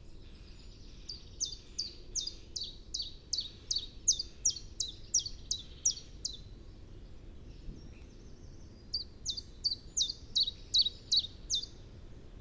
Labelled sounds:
Common Chiffchaff (Phylloscopus collybita)
- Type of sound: song